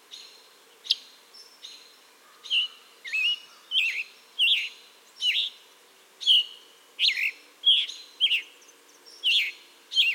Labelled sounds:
Scarlet Tanager (Piranga olivacea)